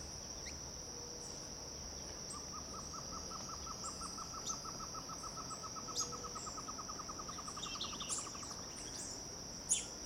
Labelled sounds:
Great Antshrike (Taraba major)
- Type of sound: song